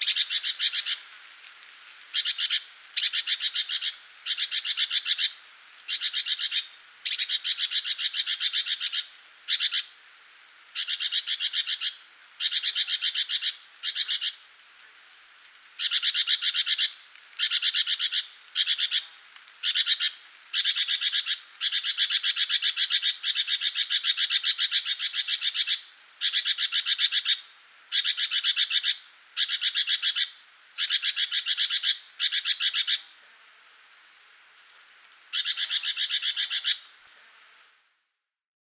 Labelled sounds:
Great Tit (Parus major)
- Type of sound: call